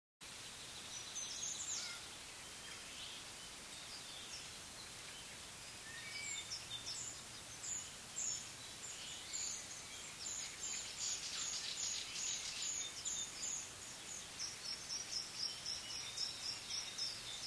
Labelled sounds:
Short-toed Treecreeper (Certhia brachydactyla)